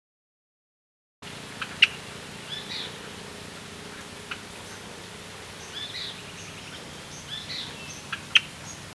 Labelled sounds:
Rusty-fronted Tody-Flycatcher (Poecilotriccus latirostris)
- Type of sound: song
- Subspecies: austroriparius
- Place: Santa Maria do Tapará (várzea), Santarém, Pará, Brazil
- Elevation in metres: 10
- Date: 2014-11-02 09:00